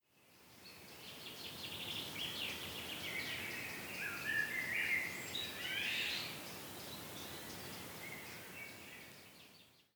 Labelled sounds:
Common Blackbird (Turdus merula)
- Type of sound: imitation, song
- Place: Naturpark Stromberg-Heuchelberg, Baden-Württemberg, Germany
- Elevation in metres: 400
- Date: 2020-04-25 19:45
- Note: Mimicry of call of Golden Oriole Oriolus oriolus. Recorded in vicinity of active nest of Northern Goshawk Accipiter gentilis. Unattended recording from frequently used forest track in mixed forest. High-pass filter 75 Hz 48 dB, 400 Hz 6 dB, Volume +10 dB. Equipment: Sony PCM-D100. Extract of XC613817 . Not exact location